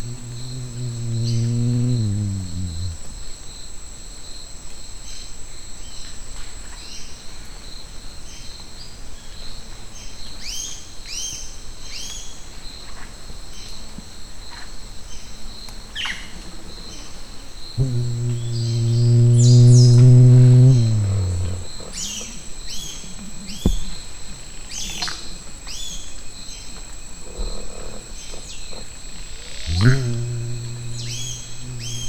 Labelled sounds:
Zimmer's Flatbill (Tolmomyias assimilis)
- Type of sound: song